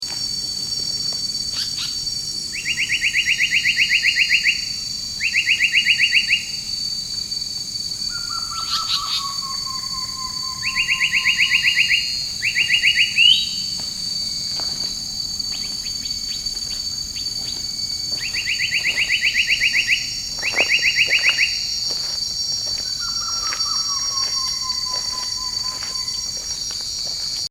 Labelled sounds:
Blyth's Paradise Flycatcher (Terpsiphone affinis)
- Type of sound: song
- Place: Johor, Panti Forest Reserve, Bunker Trail, cKm5, Malaysia
- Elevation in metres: 50
- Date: 2017-04-30 07:00
- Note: Male with long tail